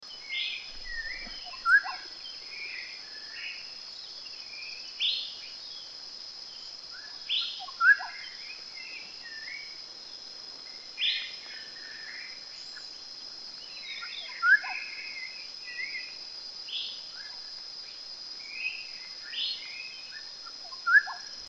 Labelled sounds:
Black-headed Oriole (Oriolus larvatus)
- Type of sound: song
- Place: Marutswa Forest, Bulwer, KwaZulu-Natal, South Africa
- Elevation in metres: 1500
- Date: 2018-12-26 06:35